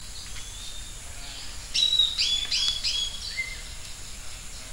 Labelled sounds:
Southern Beardless Tyrannulet (Camptostoma obsoletum)
- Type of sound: song
- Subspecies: pusillum
- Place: Finca Vuelta Larga, Sucre, Venezuela
- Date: 2003-07-29 09:00
- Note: ID certainty 100%. (Archiv. tape 173 side B track 3 seq. B)